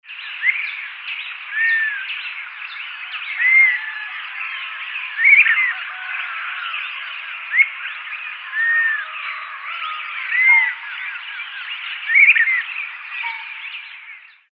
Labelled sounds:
Swainson's Flycatcher (Myiarchus swainsoni)
- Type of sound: song
- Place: RP La Araucaria, San Pedro, Misiones, Argentina
- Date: 2001-11-02